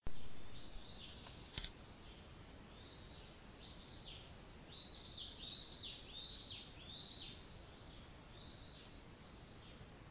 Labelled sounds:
Dot-backed Antbird (Hylophylax punctulatus)
- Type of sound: song
- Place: Mâncio Lima, Acre - Arie Japiim Pentecoste, Brazil
- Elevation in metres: 180
- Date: 2013-06-28 06:30